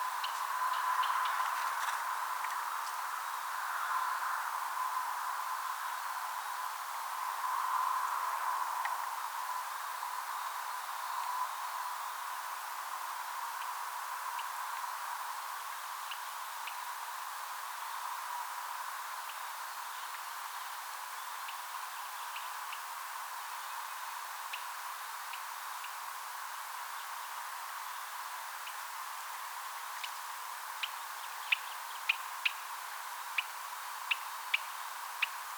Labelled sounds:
Radde's Warbler (Phylloscopus schwarzi)
- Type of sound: call
- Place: Baikal Ringing Station, Tankhoy, Irkutsk, Russian Federation
- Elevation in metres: 440
- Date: 2018-05-28